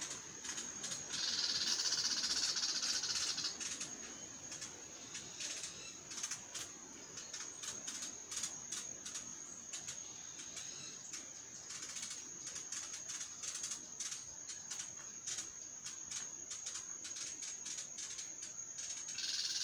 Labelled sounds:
Bay Wren (Cantorchilus nigricapillus)
- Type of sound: call